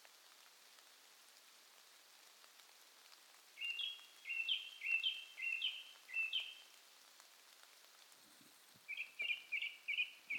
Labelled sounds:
Song Thrush (Turdus philomelos)
- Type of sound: song